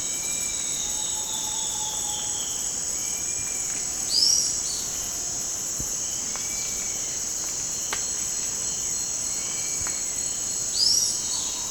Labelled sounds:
Orange-eyed Flatbill (Tolmomyias traylori)
- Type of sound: call